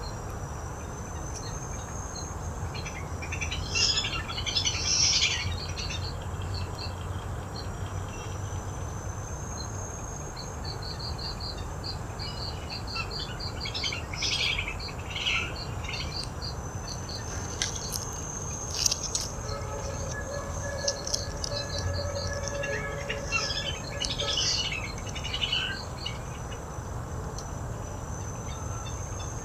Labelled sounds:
Black Crake (Zapornia flavirostra)